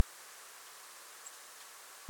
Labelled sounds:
Goldcrest (Regulus regulus)
- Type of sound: flight call
- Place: Maarn, Utrechtse Heuvelrug, Utrecht, Netherlands
- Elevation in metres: 10
- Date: 2018-04-03 02:30